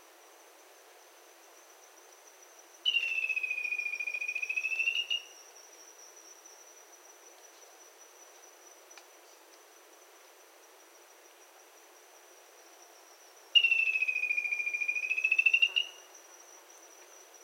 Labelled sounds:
Rufous-capped Antthrush (Formicarius colma)
- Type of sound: song